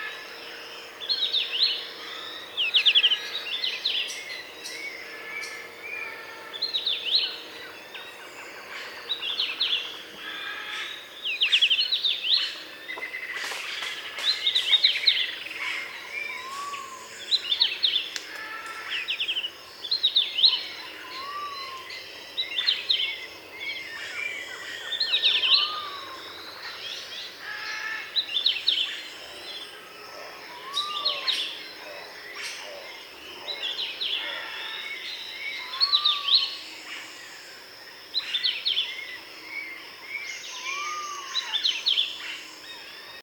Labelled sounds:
Dusky-capped Greenlet (Pachysylvia hypoxantha)
- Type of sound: song